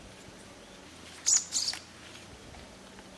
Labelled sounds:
Yellow-bellied Dacnis (Dacnis flaviventer)
- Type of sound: call
- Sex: male
- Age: adult
- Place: Sinop, Ponte do rio Teles Pires, Mato Grosso, Brazil
- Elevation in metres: 320
- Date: 2023-02-17 10:48
- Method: in the hand